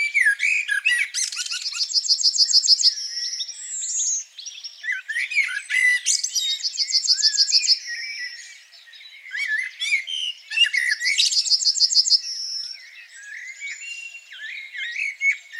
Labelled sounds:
Yellowhammer (Emberiza citrinella)
- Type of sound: song